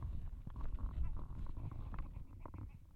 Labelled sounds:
Willow Ptarmigan (Lagopus lagopus)
- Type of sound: call
- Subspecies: scotica
- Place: Isle of Rum, Scotland, United Kingdom
- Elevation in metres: 320
- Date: 2021-03-17 10:00